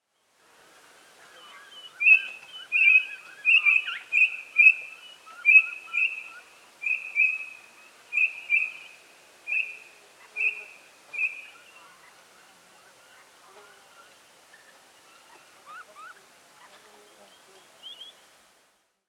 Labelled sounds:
Noisy Miner (Manorina melanocephala)
- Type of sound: call
- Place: Mount Moffatt, Maranoa Regional, Queensland, Australia
- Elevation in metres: 650
- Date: 2018-08-22 08:30